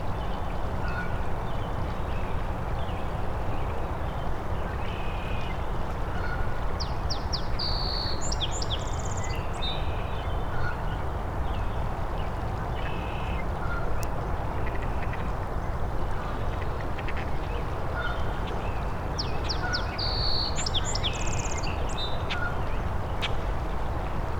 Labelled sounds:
Song Sparrow (Melospiza melodia)
- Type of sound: song